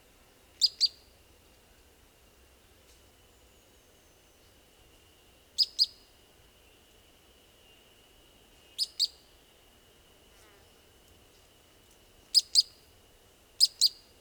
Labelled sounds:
Scaled Antbird (Drymophila squamata)
- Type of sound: call